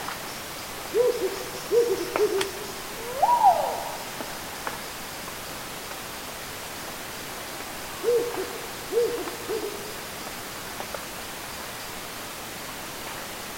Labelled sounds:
African Wood Owl (Strix woodfordii)
- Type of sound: call